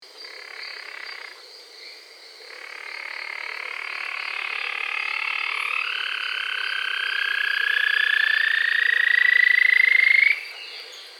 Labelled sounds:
Cinnamon-rumped Foliage-gleaner (Philydor pyrrhodes)
- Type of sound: song
- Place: Cristalino Jungle Lodge, MT, Brazil
- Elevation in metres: 250
- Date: 2009-10-17 17:30